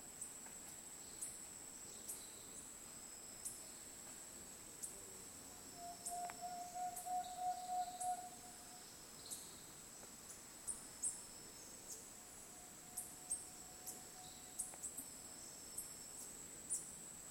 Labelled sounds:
Thrush-like Antpitta (Myrmothera campanisona)
- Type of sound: song